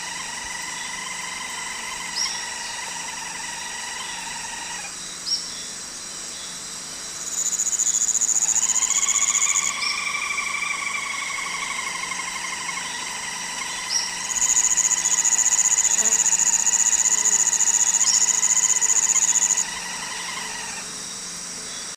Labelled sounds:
Black-banded Crake (Laterallus fasciatus)
- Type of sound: song